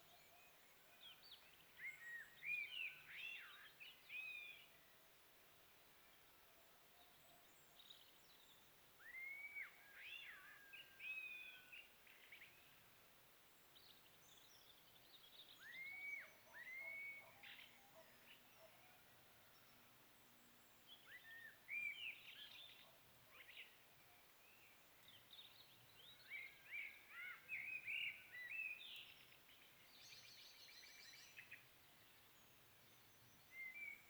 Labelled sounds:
Common Blackbird (Turdus merula)